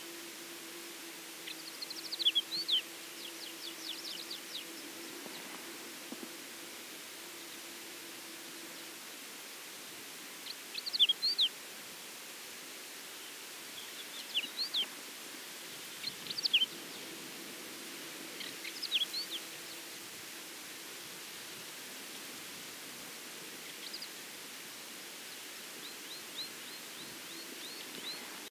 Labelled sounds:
Whinchat (Saxicola rubetra)
- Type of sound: song